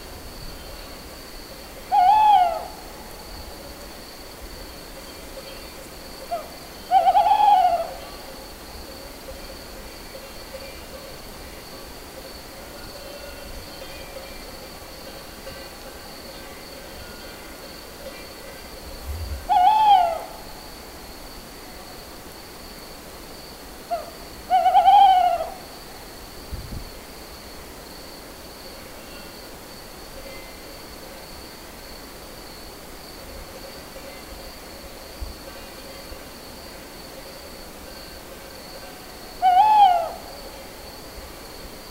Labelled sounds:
Tawny Owl (Strix aluco)
- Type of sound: song